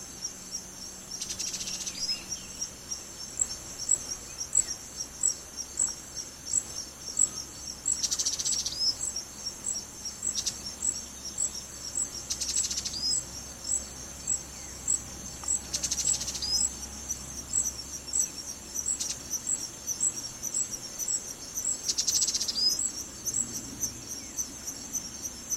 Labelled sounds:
Blue Waxbill (Uraeginthus angolensis)
- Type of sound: alarm call
- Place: Chirundu Road, Siavonga, Southern, Zambia
- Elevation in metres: 750
- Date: 2014-12-26 13:30